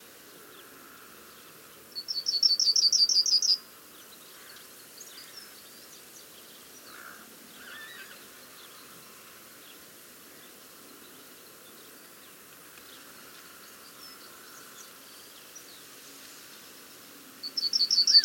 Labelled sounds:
Yellowhammer (Emberiza citrinella)
- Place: Brentwood District, Essex, England, United Kingdom
- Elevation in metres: 40
- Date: 2021-07-19 15:30